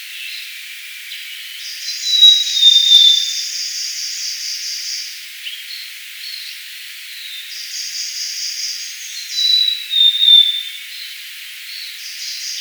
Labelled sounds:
Chapin's Apalis (Apalis chapini)
- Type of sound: song